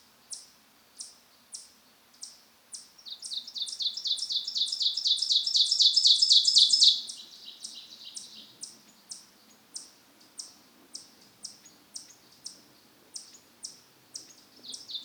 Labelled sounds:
Ovenbird (Seiurus aurocapilla)
- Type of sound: song
- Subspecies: aurocapilla
- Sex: male
- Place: Archbald Pothole State Park, Archbald, Lackawanna County, Pennsylvania, United States
- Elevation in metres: 360
- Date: 2016-06-15 14:30
- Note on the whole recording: Natural vocalizations in response to playback; monotonous chip note in background belongs to Eastern Chipmunk (Tamias striatus) Recorded using Nokia Lumia 635 with Audio Recorder HiFi app; edited with Audacity: high-pass filter and volume amplification